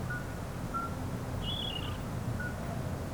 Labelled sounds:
Water Rail (Rallus aquaticus)
- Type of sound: nocturnal flight call
- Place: Lasseubetat, Pyrénées-Atlantiques, Nouvelle-Aquitaine, France
- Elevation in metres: 300
- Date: 2024-04-11 23:00